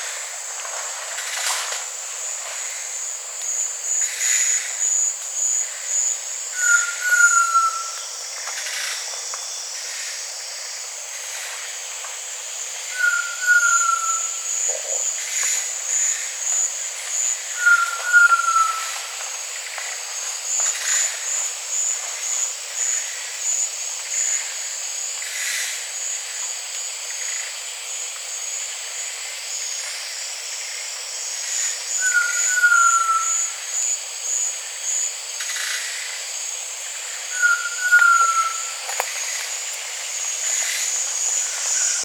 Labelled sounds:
Ochre-striped Antpitta (Grallaria dignissima)
- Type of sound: song